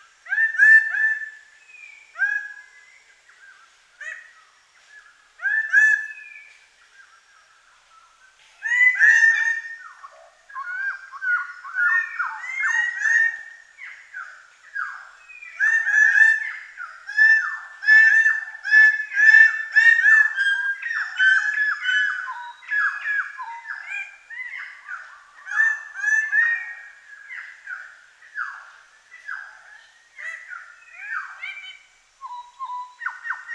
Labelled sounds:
Raggiana Bird-of-paradise (Paradisaea raggiana)
- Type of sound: call